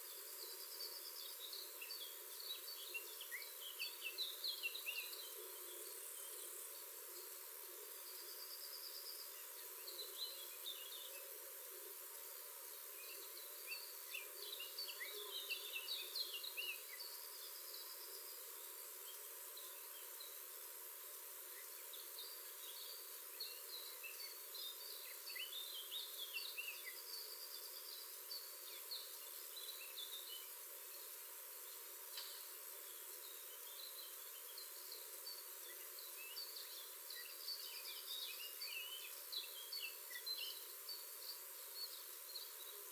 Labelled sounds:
Eurasian Blackcap (Sylvia atricapilla)
- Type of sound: song